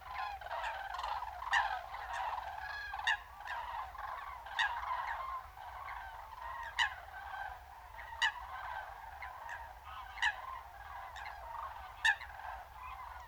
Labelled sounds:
Common Crane (Grus grus)
- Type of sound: flight call